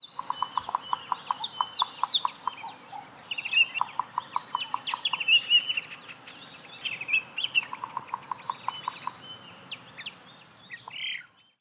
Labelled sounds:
Bearded Woodpecker (Chloropicus namaquus)
- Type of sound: drumming
- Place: Koster, Bojanala, North West, South Africa
- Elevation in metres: 1400
- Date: 2019-04-24 08:00